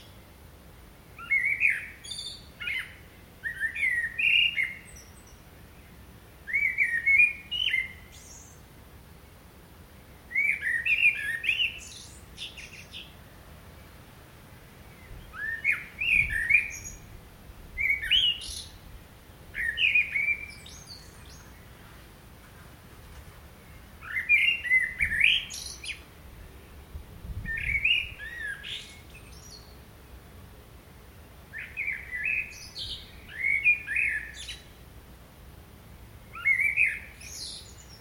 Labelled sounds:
Common Blackbird (Turdus merula)
- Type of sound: song